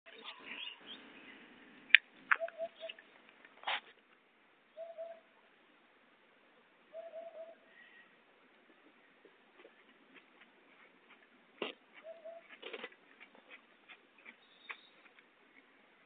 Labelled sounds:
Eurasian Hoopoe (Upupa epops)
- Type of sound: call
- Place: Brno, Brno-City District, South Moravian Region, Czech Republic
- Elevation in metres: 60
- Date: 2017-06-13 06:00